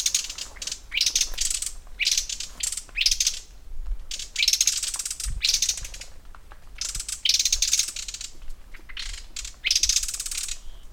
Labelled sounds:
Grey-breasted Wood Wren (Henicorhina leucophrys)